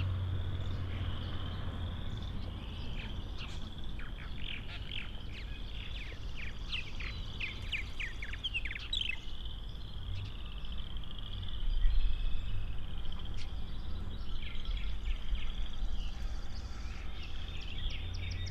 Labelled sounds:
Purple Martin (Progne subis)